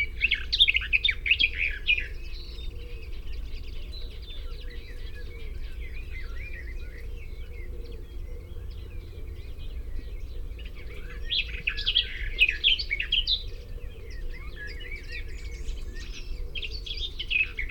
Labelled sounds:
Garden Warbler (Sylvia borin)
- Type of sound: song